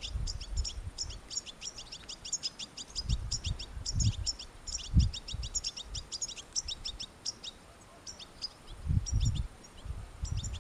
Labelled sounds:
European Goldfinch (Carduelis carduelis)
- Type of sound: call